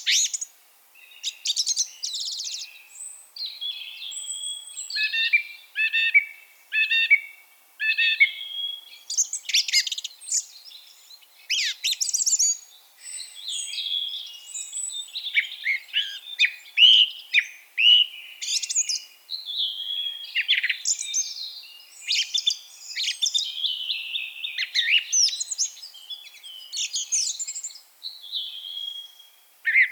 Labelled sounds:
Song Thrush (Turdus philomelos)
- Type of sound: song